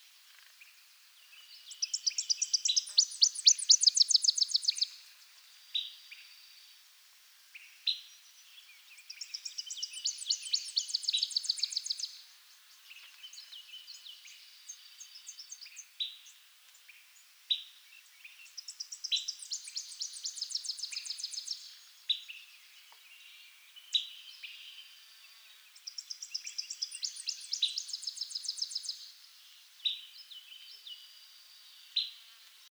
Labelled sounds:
Alder Flycatcher (Empidonax alnorum)
- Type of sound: call